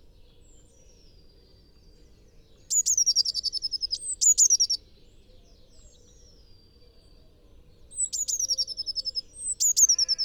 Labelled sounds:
Eurasian Blue Tit (Cyanistes caeruleus)